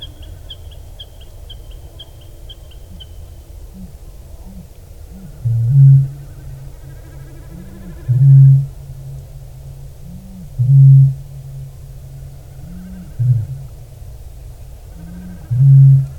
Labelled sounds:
Eurasian Bittern (Botaurus stellaris)
- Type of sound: song